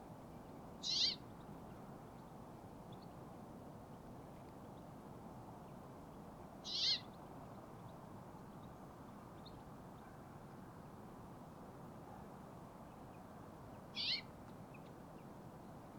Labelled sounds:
Brambling (Fringilla montifringilla)
- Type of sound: call
- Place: Oder-Spree (near Spreenhagen), Brandenburg, Germany
- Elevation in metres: 40
- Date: 2020-11-08 09:51